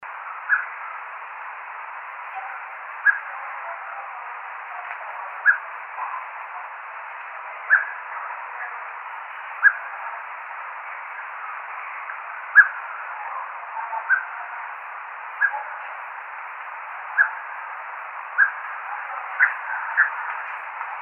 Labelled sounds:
Taita Thrush (Turdus helleri)
- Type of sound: call
- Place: Taita Hills, Ngangao Forest, Kenya
- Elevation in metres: 1800
- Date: 2012-01-10